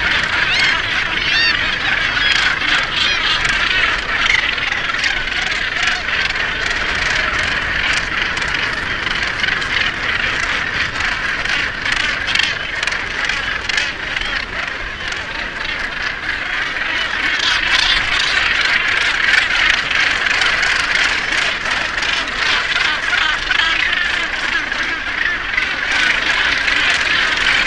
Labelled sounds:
Northern Gannet (Morus bassanus)